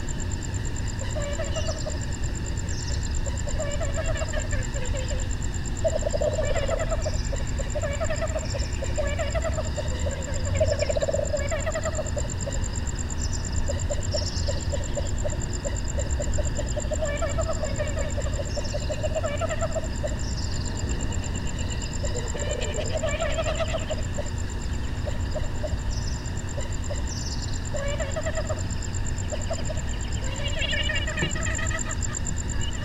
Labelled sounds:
Lesser Nighthawk (Chordeiles acutipennis)
- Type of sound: flight call, song
- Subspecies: texensis
- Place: Privanzas Los Mochis Ahome, Sinaloa, Mexico
- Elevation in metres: 10
- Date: 2019-07-07 20:30